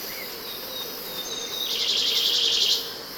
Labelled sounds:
Cinnamon Bracken Warbler (Bradypterus cinnamomeus)
- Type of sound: song
- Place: Vikongwa camp and general area, Ndundulu, Udzungwa Mts, Tanzania
- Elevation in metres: 1385
- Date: 2018-11-02 08:44